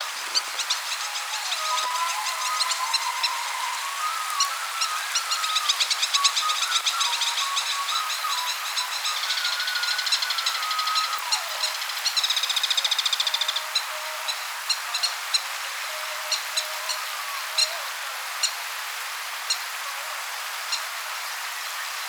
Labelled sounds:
Crested Kingfisher (Megaceryle lugubris)
- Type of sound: call, flight call
- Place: Nainital (near Bhowali Range), Kumaon Division, Uttarakhand, India
- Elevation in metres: 1300
- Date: 2023-02-18 08:00